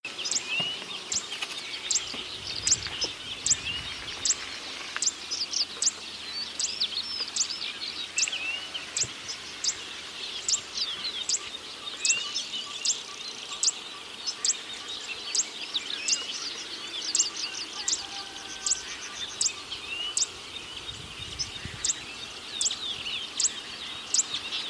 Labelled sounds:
Zitting Cisticola (Cisticola juncidis)
- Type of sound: flight call
- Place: Cradock, Stormberg District, Eastern Cape, South Africa
- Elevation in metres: 800
- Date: 2015-10-24 06:00
- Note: Bird seen calling from very high up in the sky in the early morning